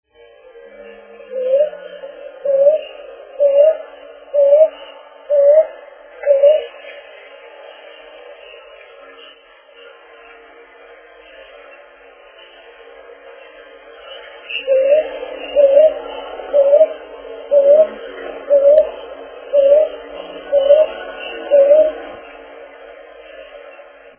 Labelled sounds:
Brown Hawk-Owl (Ninox scutulata)
- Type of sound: call
- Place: Vorcotto, Sanguem, South Goa, Goa, India
- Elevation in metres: 10
- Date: 2014-08-14 20:00